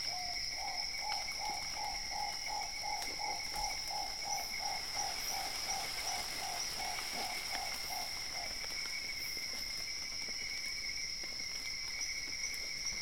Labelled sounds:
Black-billed Turaco (Tauraco schuettii)
- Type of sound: song
- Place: Lompole, Bandundu, Mai-Ndombe, Congo (Democratic Republic)
- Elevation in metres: 360
- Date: 2022-12-30